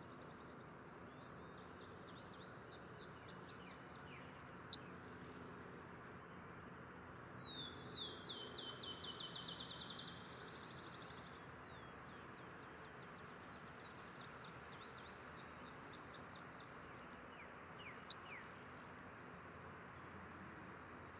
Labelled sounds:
Grasshopper Sparrow (Ammodramus savannarum)
- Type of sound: song